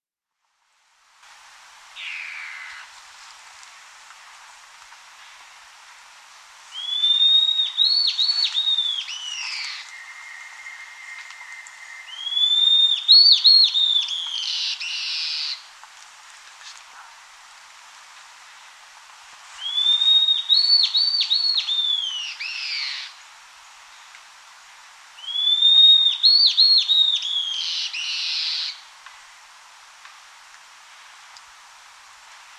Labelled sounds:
Hairy-crested Antbird (Rhegmatorhina melanosticta)
- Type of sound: call, song
- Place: Amazon Manu Lodge, Madre de Dios, Peru
- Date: 2009-07-26 07:30
- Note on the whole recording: ID certainty 100%. (Archiv. tape 544 side A track 165 seq. A)